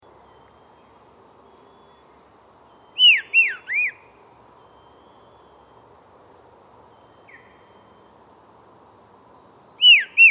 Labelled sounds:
Dusky Robin (Melanodryas vittata)
- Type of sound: song
- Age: adult
- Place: Devonport, Devonport City Council, Tasmania, Australia
- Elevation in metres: 30
- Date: 2020-06-04 09:00